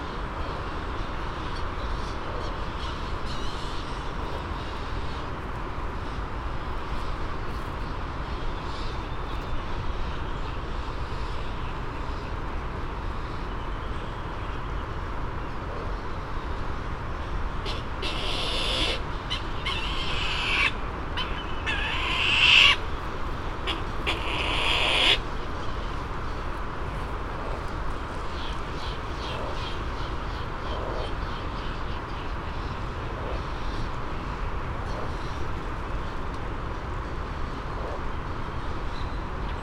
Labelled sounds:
Bonin Petrel (Pterodroma hypoleuca)